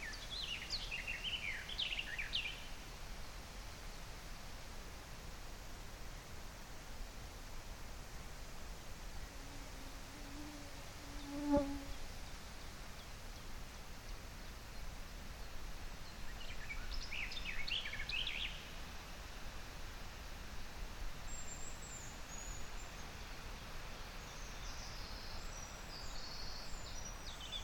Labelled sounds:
Garden Warbler (Sylvia borin)
- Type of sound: song